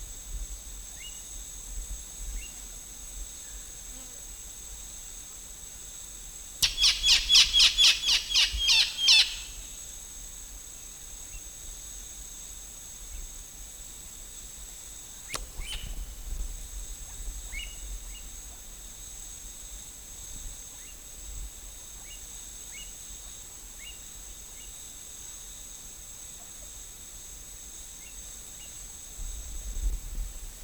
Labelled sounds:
Red-fan Parrot (Deroptyus accipitrinus)
- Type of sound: call